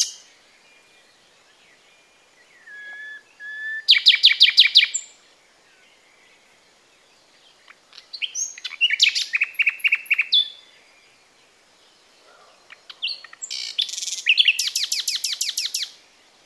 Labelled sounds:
Common Nightingale (Luscinia megarhynchos)
- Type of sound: Song